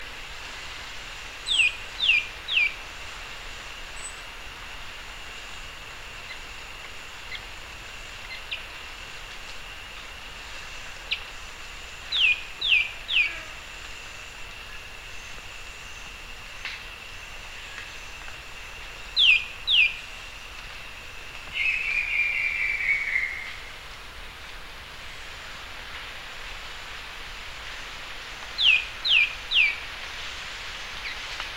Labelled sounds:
Pygmy Antwren (Myrmotherula brachyura)
- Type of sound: call
- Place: Rio Grande area, Bolivar, Venezuela
- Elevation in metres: 100
- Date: 2003-08-07 08:00
- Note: ID certainty 100%. (Archiv. tape 177 side A track 10 seq. A)